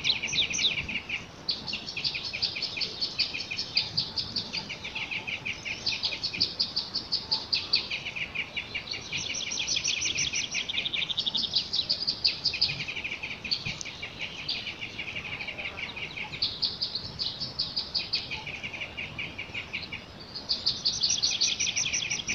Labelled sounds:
Red Crossbill (Loxia curvirostra)
- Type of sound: song